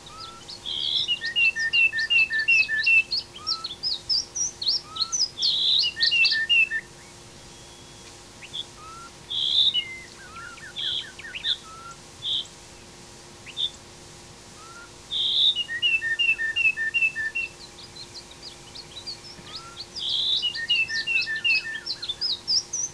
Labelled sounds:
Peruvian Wren (Cinnycerthia peruana)
- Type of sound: song and calls of group